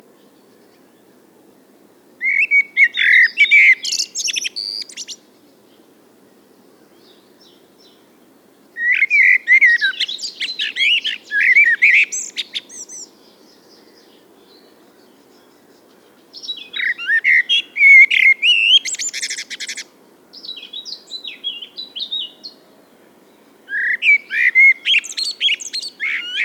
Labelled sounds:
Common Blackbird (Turdus merula)
- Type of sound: song
- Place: Bernissart, Hainaut, Région wallonne, Belgium
- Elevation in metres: 20
- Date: 2016-04-28 21:00
- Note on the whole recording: Teligna PRO 5. Unedited record, wind reduction. Singing male from top a tree